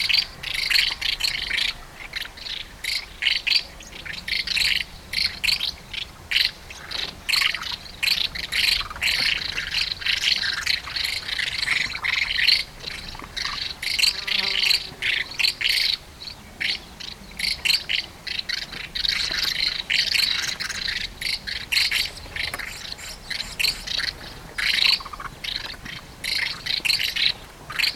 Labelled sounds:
Common House Martin (Delichon urbicum)